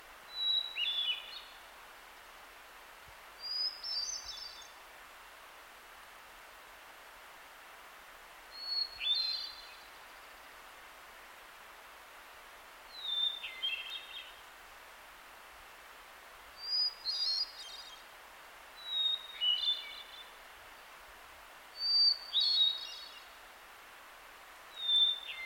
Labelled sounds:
Hermit Thrush (Catharus guttatus)
- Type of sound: song
- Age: adult
- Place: Brinnon, Jefferson County, Washington, United States
- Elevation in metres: 850
- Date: 2020-07-14 09:09
- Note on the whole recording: habitat forest trail, among large old or second growth douglas fir trees and sparse fern ground cover. Bird in midcanopy